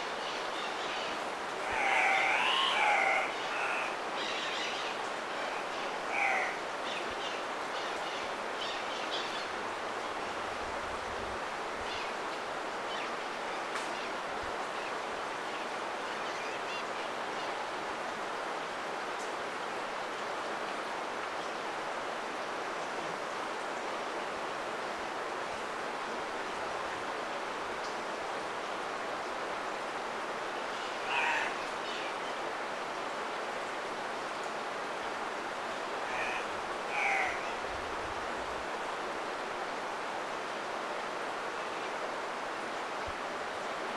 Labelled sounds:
Andean Cock-of-the-rock (Rupicola peruvianus)
- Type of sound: song